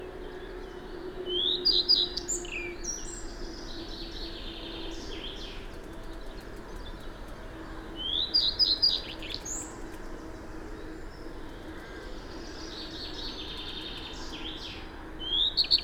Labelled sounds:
Common Redstart (Phoenicurus phoenicurus)
- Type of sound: song
- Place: Ryedale District (near West Heslerton), North Yorkshire, England, United Kingdom
- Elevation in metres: 150
- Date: 2011-05-17 05:14